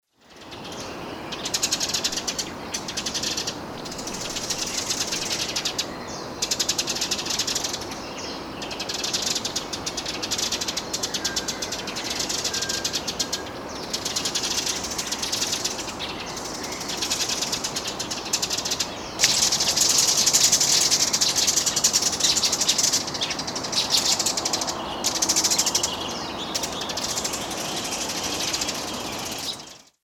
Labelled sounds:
Eurasian Tree Sparrow (Passer montanus)
- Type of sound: call
- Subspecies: saturatus
- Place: Fongde Village, Shanshang Township, Tainan County, Taiwan
- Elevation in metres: 50
- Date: 2010-03-27 07:30